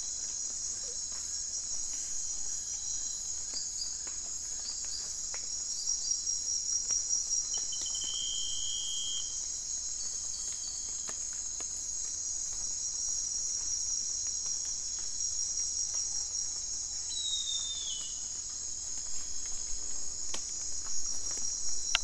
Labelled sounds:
Black-faced Hawk (Leucopternis melanops)
- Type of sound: call